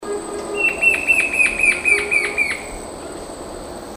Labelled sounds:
Fringe-backed Fire-eye (Pyriglena atra)
- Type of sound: song
- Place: Mata Fome, Catu, Bahia., Brazil
- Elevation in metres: 100
- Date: 2008-09-16 15:20
- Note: Fêmea em resposta a playback